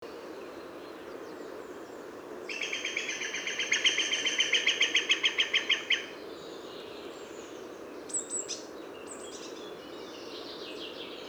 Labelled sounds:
Iberian Green Woodpecker (Picus sharpei)
- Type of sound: alarm call
- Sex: male
- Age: adult
- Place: Opoul-Périllos, Pyrénées-Orientales, Languedoc-Roussillon, France
- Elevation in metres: 300
- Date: 2020-03-05 10:00